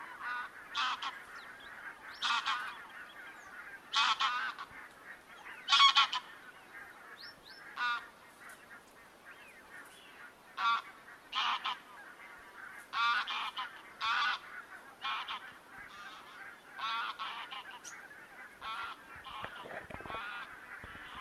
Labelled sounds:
Greylag Goose (Anser anser)
- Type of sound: flight call
- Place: Sainte-Marie-du-Mont, Manche, Normandie, France
- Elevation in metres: 0
- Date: 2017-11-06 17:00